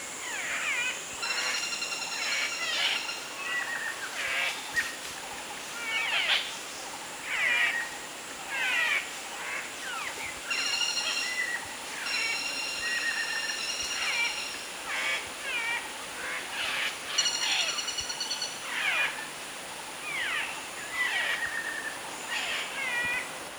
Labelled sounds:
Greater Necklaced Laughingthrush (Pterorhinus pectoralis)
- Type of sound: call
- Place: Ban Krang, KM 15-18, Kaeng Krachan NP, Phetchaburi, Thailand
- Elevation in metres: 320
- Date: 2014-03-14 09:30
- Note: A few birds in lower storey of forest